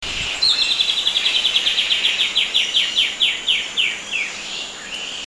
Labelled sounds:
White-bellied Antbird (Myrmeciza longipes)
- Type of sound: song
- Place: Rio Palmar, Zulia, Venezuela
- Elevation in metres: 80
- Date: 2009-12-12 11:50